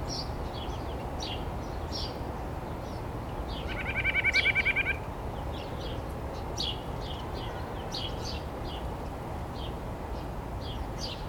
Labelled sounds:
White-breasted Nuthatch (Sitta carolinensis)